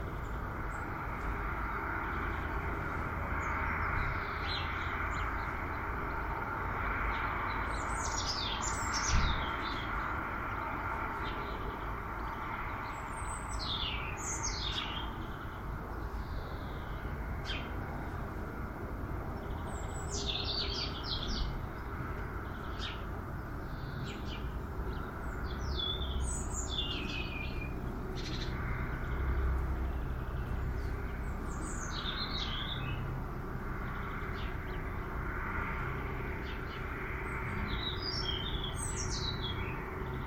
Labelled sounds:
European Robin (Erithacus rubecula)